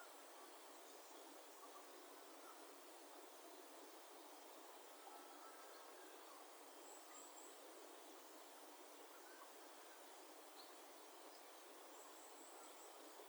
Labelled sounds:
Goldcrest (Regulus regulus)